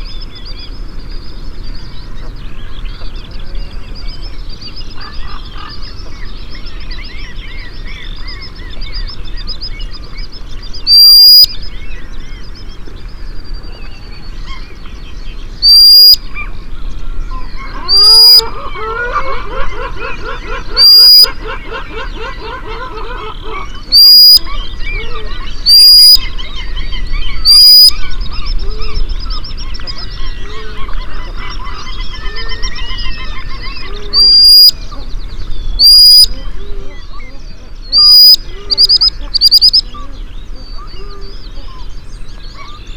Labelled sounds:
Common Sandpiper (Actitis hypoleucos)